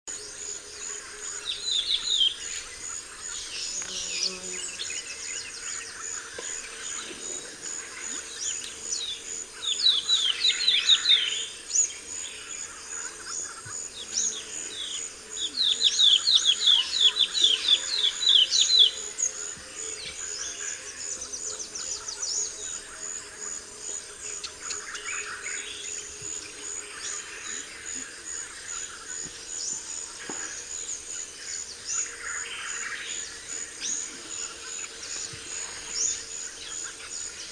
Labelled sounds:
Northern Yellow White-eye (Zosterops senegalensis)
- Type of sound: call, song
- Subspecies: senegalensis
- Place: feeder road to Sushen Forest, Ghana
- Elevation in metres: 135
- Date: 2016-01-17 08:08
- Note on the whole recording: Tree at forest edge in otherwise open fields